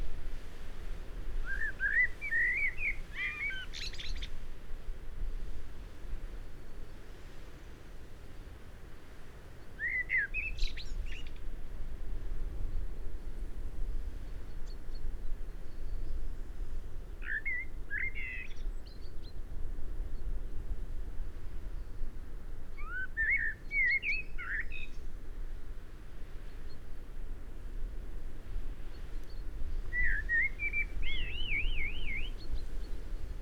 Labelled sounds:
Common Blackbird (Turdus merula)
- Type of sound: song
- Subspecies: merula
- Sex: male
- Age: adult
- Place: Ryedale District (near West Lutton), North Yorkshire, England, United Kingdom
- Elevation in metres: 100
- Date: 2022-04-23 07:09